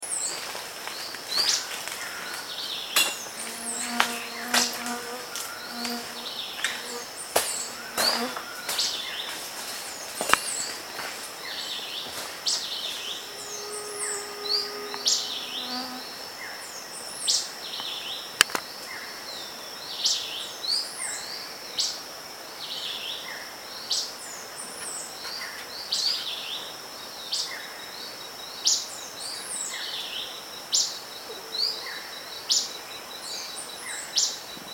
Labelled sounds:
Acadian Flycatcher (Empidonax virescens)
- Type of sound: song
- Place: Amalfi, Antioquia, Colombia
- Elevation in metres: 1600
- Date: 2016-03-12 08:00
- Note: Heard in forest interior in dense understory with tangled vegetation, primary premontane forest. Id correctec by Dan Lane. Before previously labeled as M.villosus